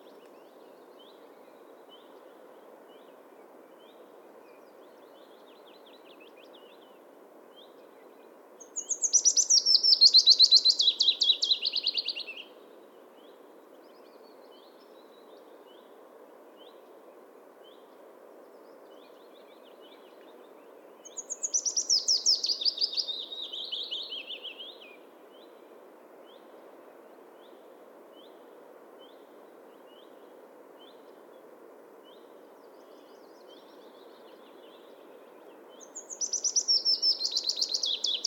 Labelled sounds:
Willow Warbler (Phylloscopus trochilus)
- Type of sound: song